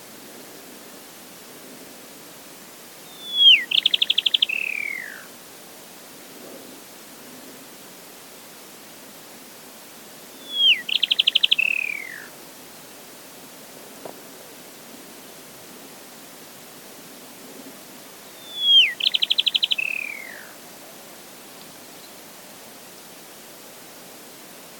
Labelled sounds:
African Rock Pipit (Anthus crenatus)
- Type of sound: song